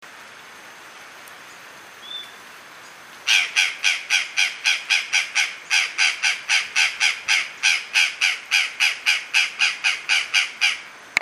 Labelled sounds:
Purplish Jay (Cyanocorax cyanomelas)
- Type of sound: song
- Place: Porto Estrela, Mato Grosso aproximadamente, Brazil
- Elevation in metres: 400
- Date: 2017-08-04 09:30